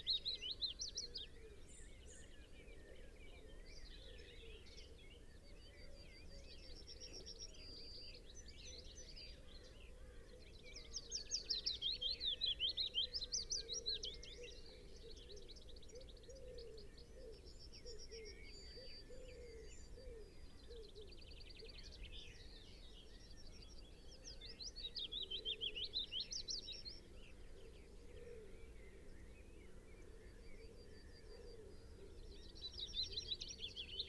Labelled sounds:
Willow Warbler (Phylloscopus trochilus)
- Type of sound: song